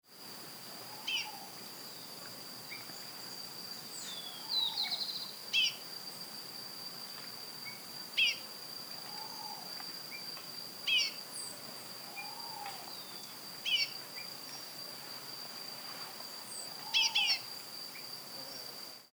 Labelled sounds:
Orange-bellied Euphonia (Euphonia xanthogaster)
- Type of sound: call
- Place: RNA Arrierito Antioqueño, Anorí, Antioquia, Colombia
- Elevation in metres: 1500
- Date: 2017-01-23 08:15